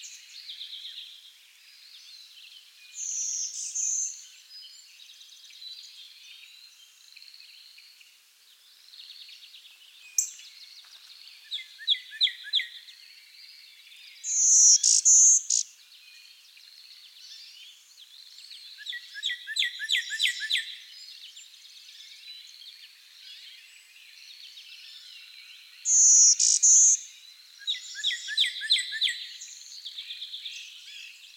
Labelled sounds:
Blue-winged Warbler (Vermivora cyanoptera)